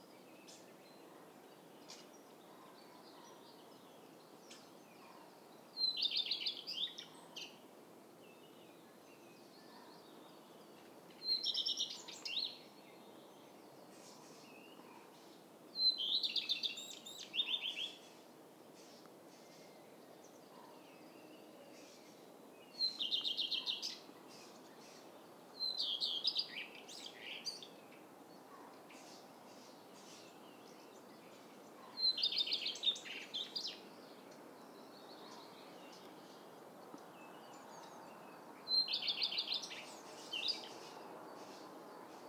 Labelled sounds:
Common Redstart (Phoenicurus phoenicurus)
- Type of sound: song